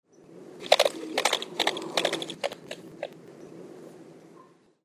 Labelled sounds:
Common Pheasant (Phasianus colchicus)
- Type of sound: call
- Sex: female
- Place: Mirandola, Provincia di Modena, Emilia-Romagna, Italy
- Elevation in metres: 10
- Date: 2017-02-28 14:23
- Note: Sound flying up